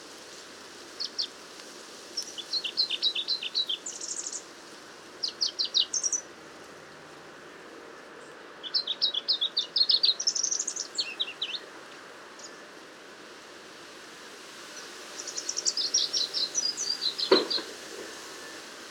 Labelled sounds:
Pallas's Leaf Warbler (Phylloscopus proregulus)
- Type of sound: song
- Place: Dongyin Nursery, Taiwan
- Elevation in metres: 20
- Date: 2021-04-13 09:30